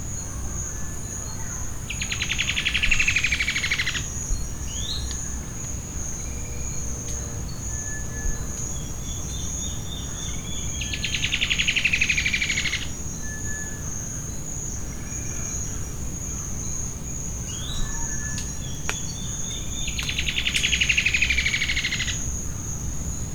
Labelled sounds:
White-flanked Antwren (Myrmotherula axillaris)
- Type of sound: song